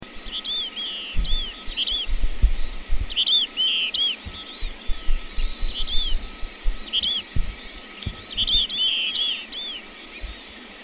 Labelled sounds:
Yellow-bellied Elaenia (Elaenia flavogaster)
- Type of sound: song
- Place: Santa Cruz Cabrália, Bahia, Brazil
- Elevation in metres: 130
- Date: 2011-10-29 05:30
- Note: FNJV 29741 - Casa da Floresta